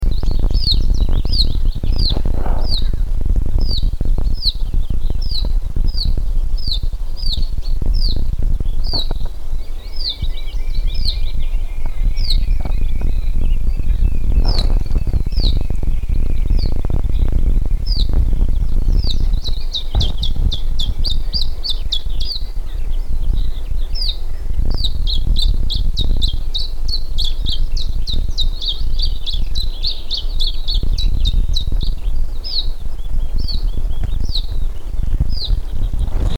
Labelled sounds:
Iberian Chiffchaff (Phylloscopus ibericus)
- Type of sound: call, song
- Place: Skanör, Skåne, Sweden
- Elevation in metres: 0
- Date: 2004-04-22 11:00